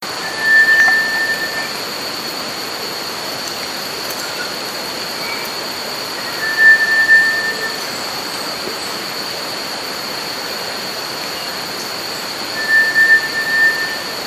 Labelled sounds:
Cinereous Tinamou (Crypturellus cinereus)
- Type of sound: song
- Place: Porto Franco, Maranhão Ecopousada Brasil, Brazil
- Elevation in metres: 280
- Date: 2019-07-14 7:40